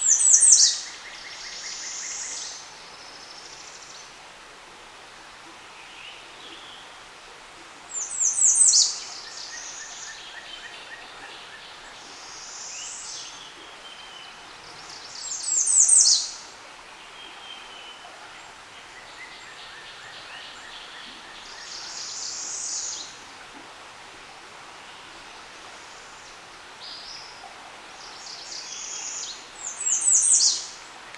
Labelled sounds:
American Redstart (Setophaga ruticilla)
- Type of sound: song